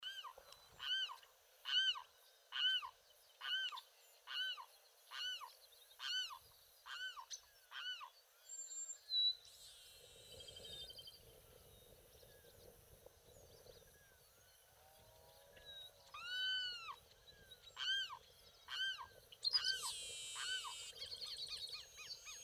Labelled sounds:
Limpkin (Aramus guarauna)
- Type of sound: call
- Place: Parque Nacional da Lagoa do Peixe, Tavares, Rio Grande do Sul, Brazil
- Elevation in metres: 20
- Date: 2017-01-21 17:30